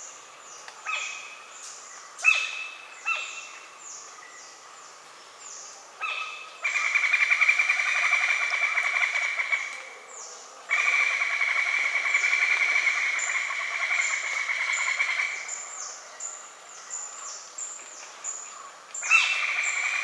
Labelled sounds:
White-bellied Woodpecker (Dryocopus javensis)
- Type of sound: song